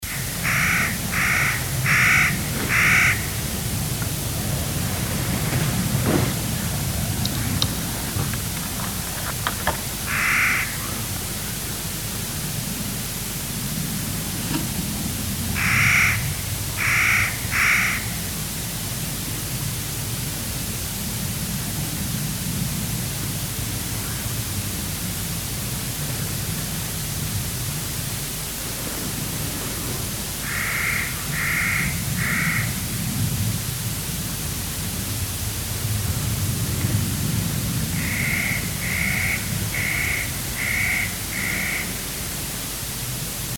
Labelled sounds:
Clark's Nutcracker (Nucifraga columbiana)
- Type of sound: call
- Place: Wyoming: Grassy Lake Road, United States
- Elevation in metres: 2200
- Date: 2018-08-21 18:30